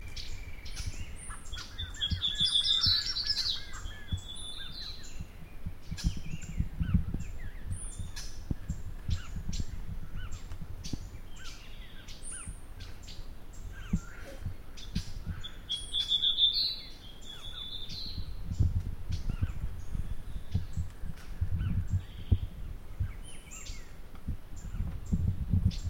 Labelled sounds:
Grey-and-gold Warbler (Myiothlypis fraseri)
- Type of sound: song
- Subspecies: fraseri
- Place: Reserva Jorupe, Urraca Lodge and surroundings, Macara, Loja, Ecuador
- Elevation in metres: 650
- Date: 2020-02-09 08:16